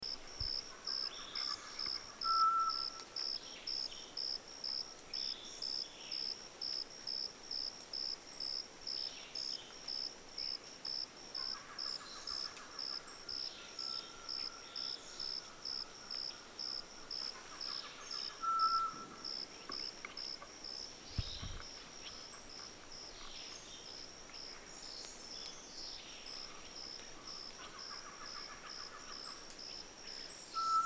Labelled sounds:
Thicket Tinamou (Crypturellus cinnamomeus)
- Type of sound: song
- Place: Cañon del Sumidero, Chiapas, Mexico
- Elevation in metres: 1200
- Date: 2015-03-21 07:47